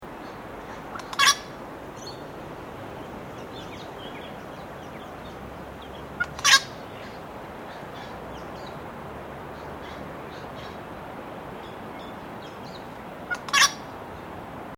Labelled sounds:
Little Wattlebird (Anthochaera chrysoptera)
- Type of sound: call
- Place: Evans Head, NSW, Australia
- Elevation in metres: 2
- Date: 2004-05-31 6:45
- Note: intermittent calls from perched bird